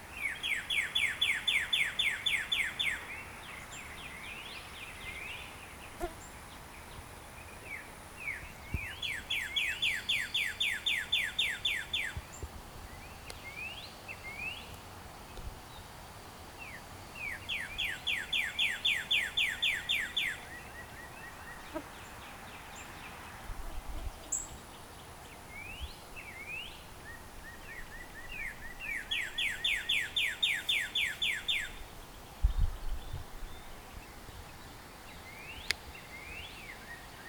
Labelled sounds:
Northern Cardinal (Cardinalis cardinalis)
- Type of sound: song